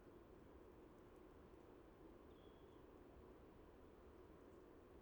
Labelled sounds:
Dunlin (Calidris alpina)
- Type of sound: nocturnal flight call
- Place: Blåvand Fuglestation, Denmark
- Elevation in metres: 10
- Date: 2021-03-24 00:30